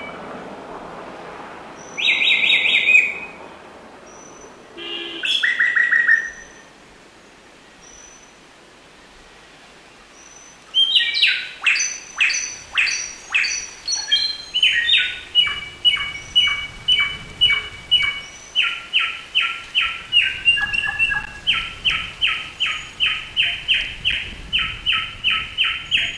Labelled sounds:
Bare-throated Whistler (Pachycephala nudigula)
- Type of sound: song